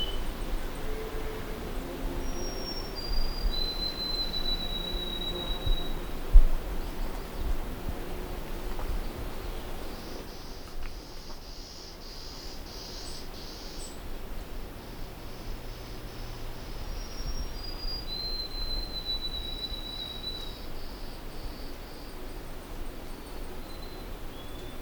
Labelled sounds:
White-throated Sparrow (Zonotrichia albicollis)
- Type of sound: song